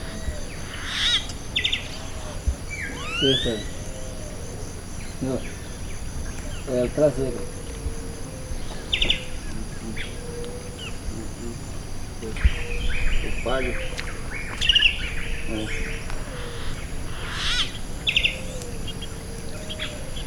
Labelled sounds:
Oriole Blackbird (Gymnomystax mexicanus)
- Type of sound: song
- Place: São Sebastião do Uatumã, Amazonas, Brazil
- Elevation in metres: 10
- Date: 2016-07-06 08:00